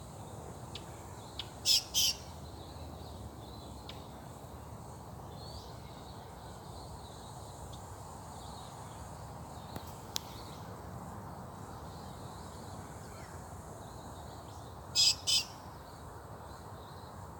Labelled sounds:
Brown Honeyeater (Lichmera indistincta)
- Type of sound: call
- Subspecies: ocularis
- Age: adult
- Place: Aspley, Brisbane City, Queensland, Australia
- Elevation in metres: 30
- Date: 2020-02-29 06:40
- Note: typical double squeak call